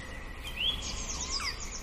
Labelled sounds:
Black Woodpecker (Dryocopus martius)
- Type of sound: call
- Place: Sudoměřice u Bechyně, Tábor, Jihočeský kraj, Czech Republic
- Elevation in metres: 460
- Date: 2019-04-21 04:00
- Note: The first high-pitched voice = Song trush, then there is a calling of Black Woodpecker. habitat = wood